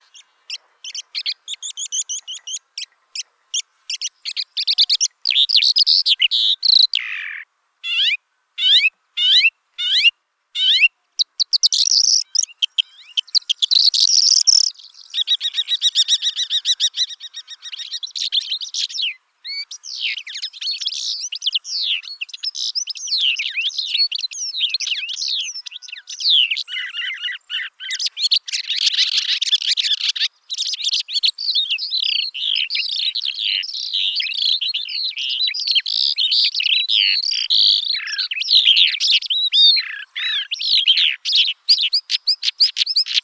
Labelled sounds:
Calandra Lark (Melanocorypha calandra)
- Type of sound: song
- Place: Tarquinia, Viterbo, Lazio, Italy
- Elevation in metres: 160
- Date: 2013-04-17 15:30